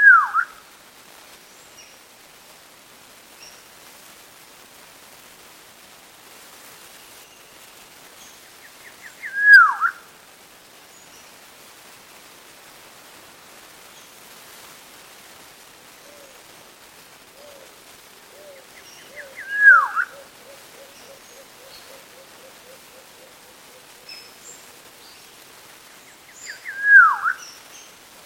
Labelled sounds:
Tanimbar Oriole (Oriolus decipiens)
- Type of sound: song